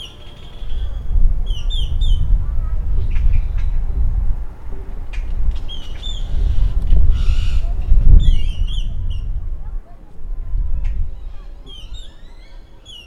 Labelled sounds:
Great-tailed Grackle (Quiscalus mexicanus)